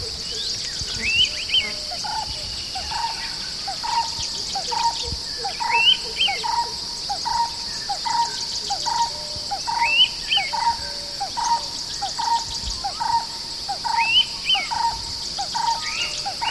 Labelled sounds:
Brown-headed Barbet (Psilopogon zeylanicus)
- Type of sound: song
- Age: adult
- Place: Pench NP, Seoni, Madhya Pradesh, India
- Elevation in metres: 460
- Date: 2011-05-27 07:00